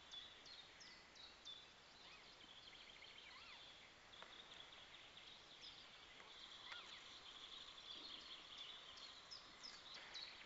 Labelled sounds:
Western Marsh Harrier (Circus aeruginosus)